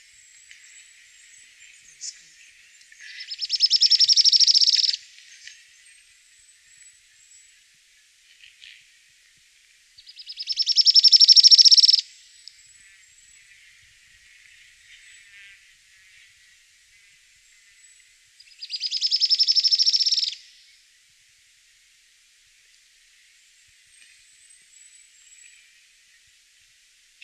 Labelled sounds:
Puna Thistletail (Asthenes helleri)
- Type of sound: song